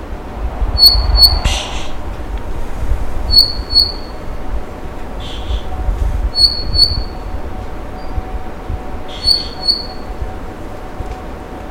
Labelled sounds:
Black-collared Jay (Cyanolyca armillata)
- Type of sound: song